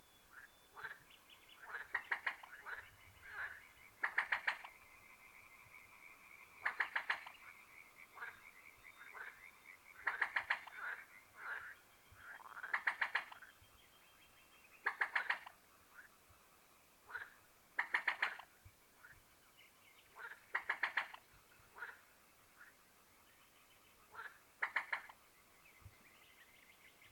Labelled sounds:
Common Moorhen (Gallinula chloropus)
- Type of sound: alarm call, song
- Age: adult
- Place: Favières, Somme, Hauts-de-France, France
- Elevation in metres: 0
- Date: 2020-05-08 00:53